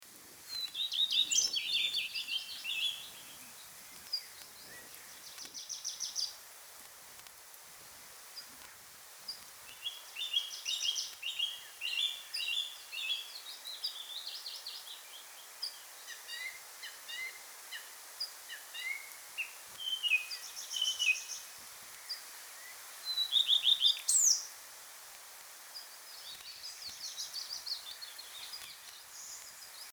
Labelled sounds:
Common Redstart (Phoenicurus phoenicurus)
- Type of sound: song
- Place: Vlakte van Waalsdorp, Meijendel, Wassenaar, Zuid-Holland, Netherlands
- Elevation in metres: 10
- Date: 2013-06-01 21:28
- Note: Bird up in tree. Not seen while recording, but I did see the male earlier at the same spot (foraging out on the cycle track). Recorded with Edirol R09-HR (internal microphone)